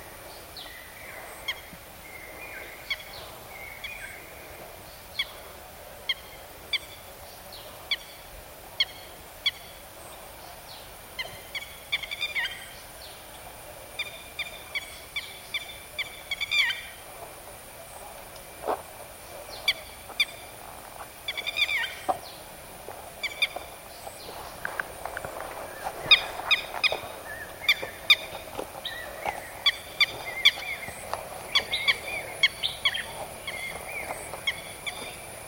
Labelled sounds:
Red-wattled Lapwing (Vanellus indicus)
- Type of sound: alarm call
- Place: Ernakulam, Kerala, India
- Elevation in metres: 20
- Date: 2016-09-18 08:00